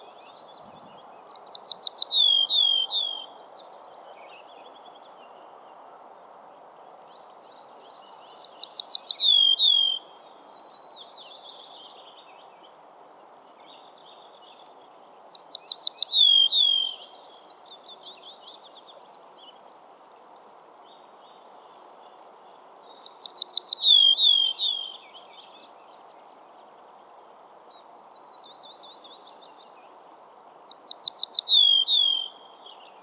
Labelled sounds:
Ortolan Bunting (Emberiza hortulana)
- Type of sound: song
- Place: Hörnefors, Umeå, Västerbottens län, Sweden
- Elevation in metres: 20
- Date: 2017-05-24 07:30